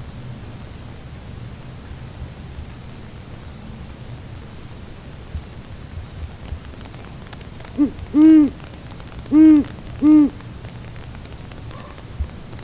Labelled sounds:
Great Horned Owl (Bubo virginianus)
- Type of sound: call